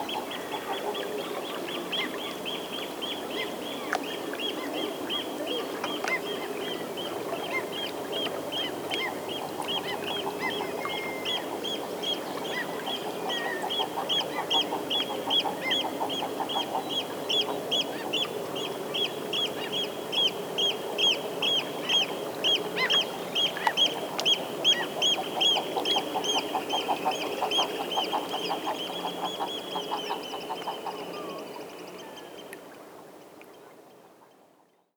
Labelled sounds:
Common Eider (Somateria mollissima)
- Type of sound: song